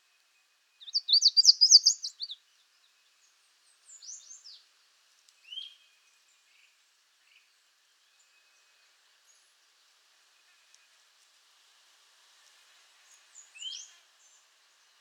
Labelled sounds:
American Yellow Warbler (Setophaga aestiva)
- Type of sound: song